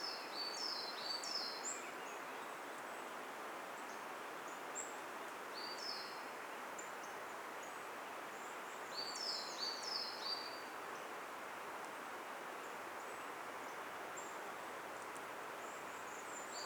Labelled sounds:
Eurasian Treecreeper (Certhia familiaris)